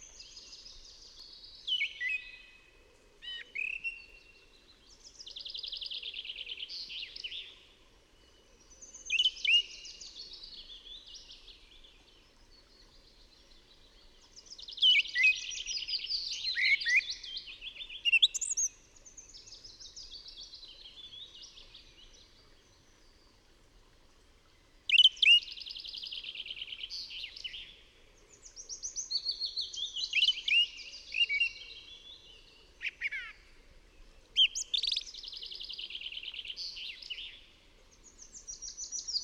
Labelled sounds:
Mistle Thrush (Turdus viscivorus)
- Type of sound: song